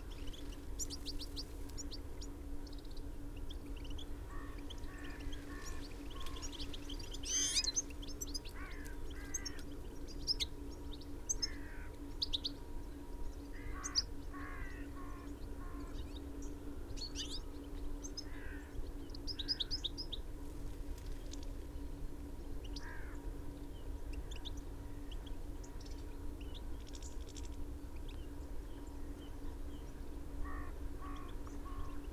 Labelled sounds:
European Goldfinch (Carduelis carduelis)